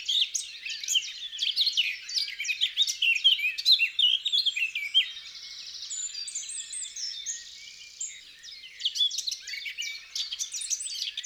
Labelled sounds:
Eurasian Blackcap (Sylvia atricapilla)
- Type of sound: song